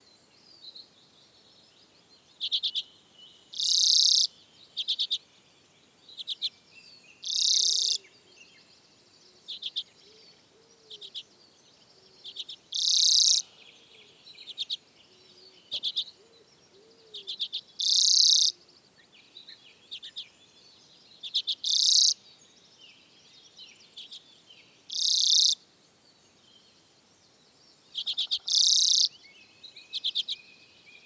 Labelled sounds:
Lesser Redpoll (Acanthis cabaret)
- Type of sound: song
- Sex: male
- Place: Kielder Forest, Northumberland, England, United Kingdom
- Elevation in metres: 200
- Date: 1988-05-11 06:00